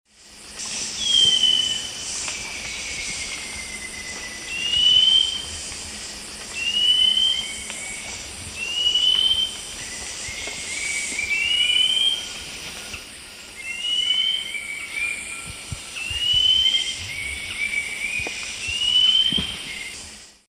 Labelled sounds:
Tawny-crowned Greenlet (Tunchiornis ochraceiceps)
- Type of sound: song
- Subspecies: ferrugineifrons
- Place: Sucumbíos: 'Sacha Lodge', n bank Río Napo, Ecuador
- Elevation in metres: 220
- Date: 1998-02-01